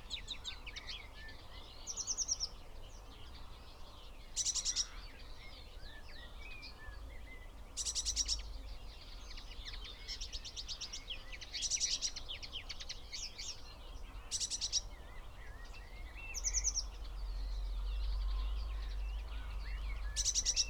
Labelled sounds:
Willow Warbler (Phylloscopus trochilus)
- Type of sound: song